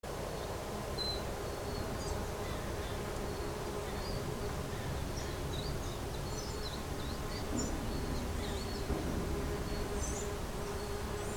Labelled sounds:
Common Chiffchaff (Phylloscopus collybita)
- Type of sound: call, subsong
- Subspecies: tristis
- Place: Indigirskiy Natsional'nyy Nasleg, Momskiy Natsional'nyy Ulus, Respublika Sakha (Yakutiya), Russian Federation
- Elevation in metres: 190
- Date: 2018-07-14 13:00